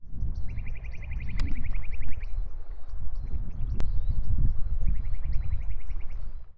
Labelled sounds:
Western Rock Nuthatch (Sitta neumayer)
- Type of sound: song
- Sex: male
- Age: adult
- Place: Byurakan Observatory, Armenia
- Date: 2023-05-13 12:00